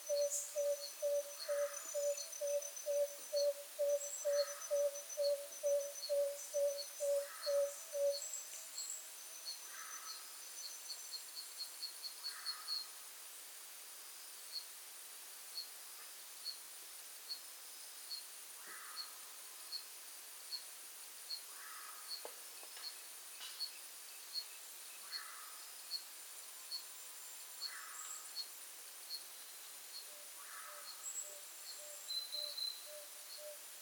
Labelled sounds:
Tawny-bellied Screech Owl (Megascops watsonii)
- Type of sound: song